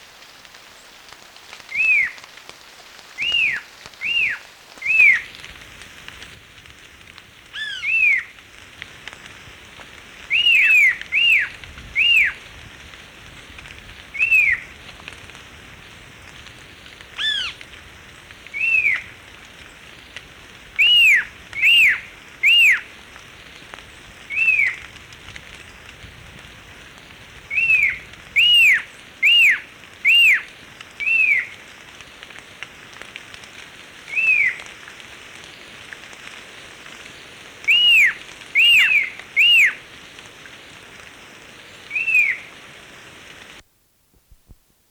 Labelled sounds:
Ocellated Tapaculo (Acropternis orthonyx)
- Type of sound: song